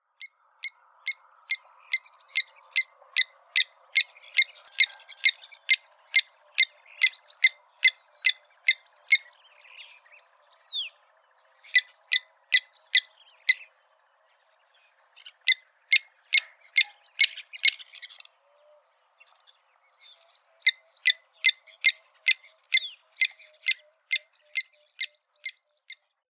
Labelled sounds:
Blacksmith Lapwing (Vanellus armatus)
- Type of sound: flight call
- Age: adult
- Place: City of Matlosana (near Klerksdorp), Southern DC, North West, South Africa
- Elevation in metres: 1400
- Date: 2021-09-16 07:30
- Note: Bird giving warning call as I approached a single chick she was guarding